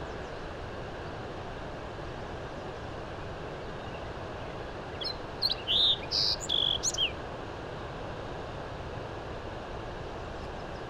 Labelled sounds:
Slate-colored Fox Sparrow (Passerella schistacea)